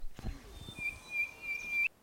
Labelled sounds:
Orange-breasted Bushshrike (Chlorophoneus sulfureopectus)
- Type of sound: song
- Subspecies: sulfureopectus
- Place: Shai Hills Reserve, Ghana
- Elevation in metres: 30
- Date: 2021-11-14 08:30